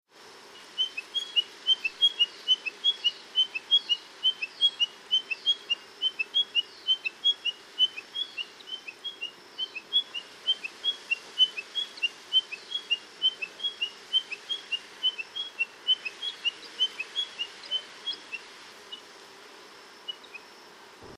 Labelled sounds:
Fan-tailed Gerygone (Gerygone flavolateralis)
- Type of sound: song
- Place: Les Grandes Fongeres, Farino, New Caledonia, France
- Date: 2009-07-03